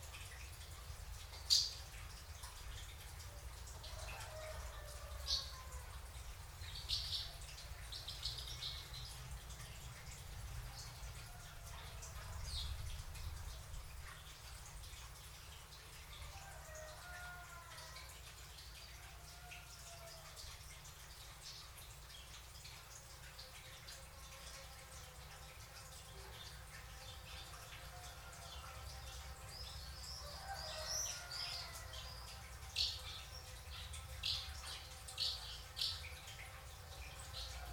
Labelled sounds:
Eurasian Crag Martin (Ptyonoprogne rupestris)